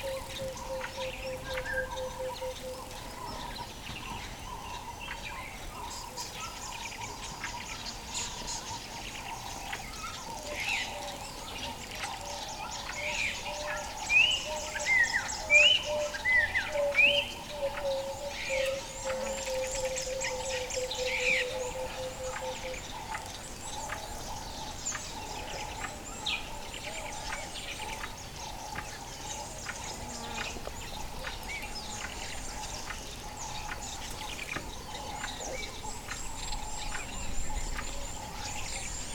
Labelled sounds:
Collared Palm Thrush (Cichladusa arquata)
- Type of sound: call